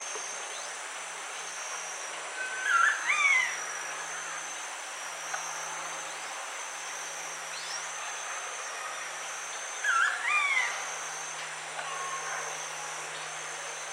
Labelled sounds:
Waved Woodpecker (Celeus undatus)
- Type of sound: song
- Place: Roura, Montagne des Chevaux, French Guiana
- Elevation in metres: 110
- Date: 2018-02-28 08:30